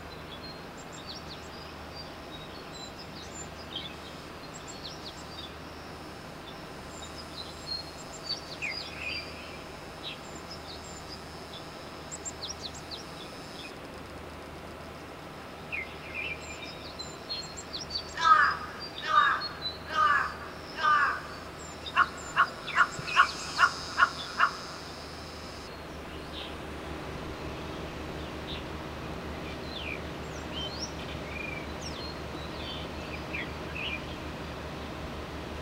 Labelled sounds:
Large-billed Crow (Corvus macrorhynchos)
- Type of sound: call